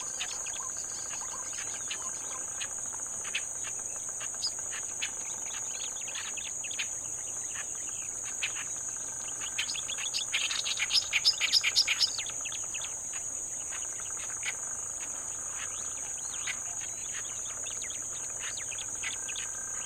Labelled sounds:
Clamorous Reed Warbler (Acrocephalus stentoreus)